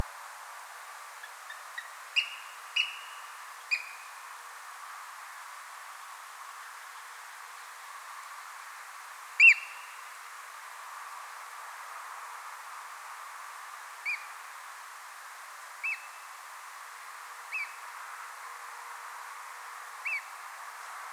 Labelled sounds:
Eurasian Oystercatcher (Haematopus ostralegus)
- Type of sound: flight call
- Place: Maarn, Utrechtse Heuvelrug, Utrecht, Netherlands
- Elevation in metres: 10
- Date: 2019-05-23 02:00